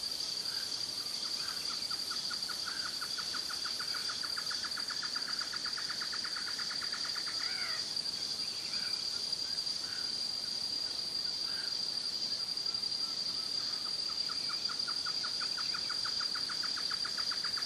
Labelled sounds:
Great Antshrike (Taraba major)
- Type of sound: song
- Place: Taquaral de Goiás, Taquaral de Goiás, Goiás, Brazil
- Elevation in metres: 750
- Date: 2023-11-02 5:31
- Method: in the hand